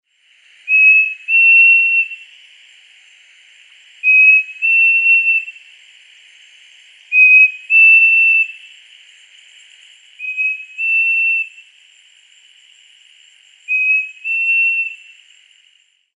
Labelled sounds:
Pavonine Cuckoo (Dromococcyx pavoninus)
- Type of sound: song
- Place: Paraguay Reserva Limoy, lto Parana, Paraguay
- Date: 2000-09-09